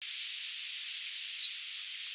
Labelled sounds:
Sumba Myzomela (Myzomela dammermani)
- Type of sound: flight call
- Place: Km 70, Lewa-Waikabubak Hwy, Sumba, Indonesia
- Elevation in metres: 500
- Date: 2014-09-13 08:00